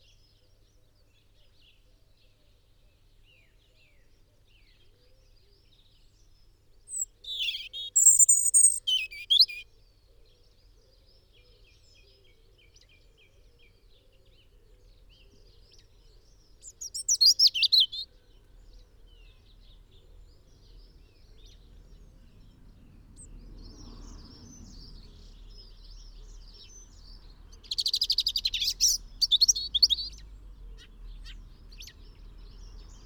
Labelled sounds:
European Robin (Erithacus rubecula)
- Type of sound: song